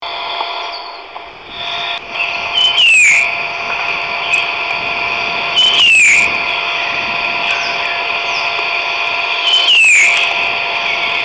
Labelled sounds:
Puff-throated Babbler (Pellorneum ruficeps)
- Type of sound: call
- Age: adult
- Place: Mingaladon Township (near Yangon), Yangon (North), Yangon Region, Myanmar
- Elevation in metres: 30
- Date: 2017-03-16 07:00